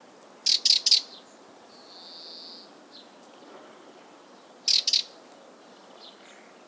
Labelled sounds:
Sardinian Warbler (Curruca melanocephala)
- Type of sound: call
- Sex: female
- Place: Majorca (near Pollença), Illes Balears, Spain
- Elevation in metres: 30
- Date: 2018-06-27 08:00